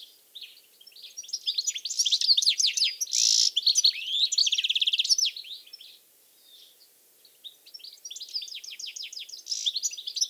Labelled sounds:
European Goldfinch (Carduelis carduelis)
- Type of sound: song